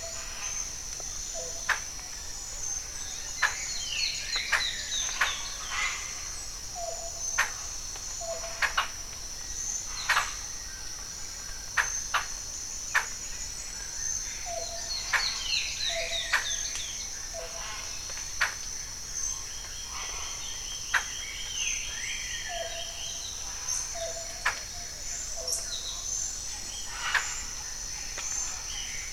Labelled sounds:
Black-bellied Gnateater (Conopophaga melanogaster)